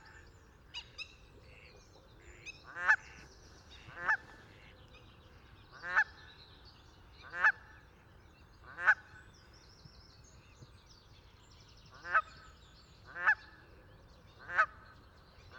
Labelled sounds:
Canada Goose (Branta canadensis)
- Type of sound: call